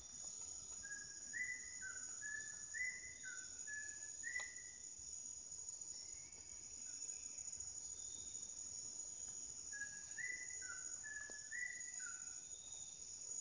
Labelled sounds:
Black-cheeked Ant Tanager (Habia atrimaxillaris)